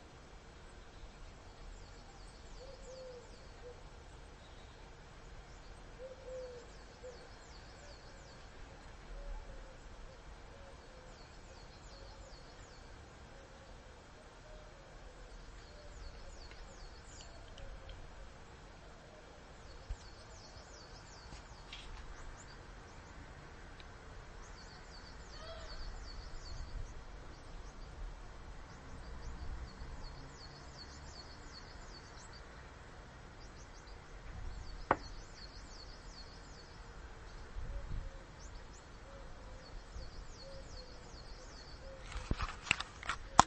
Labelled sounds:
Coal Tit (Periparus ater)
- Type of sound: song